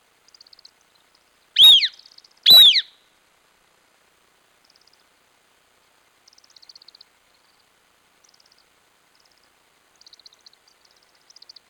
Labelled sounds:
Hen Harrier (Circus cyaneus)
- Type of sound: call
- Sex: female
- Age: juvenile
- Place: Loukhsky District, Republic of Karelia, Russian Federation
- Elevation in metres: 60
- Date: 2019-07-09 13:18
- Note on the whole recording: Trail cam by the nest, female with prey on nest with nestlings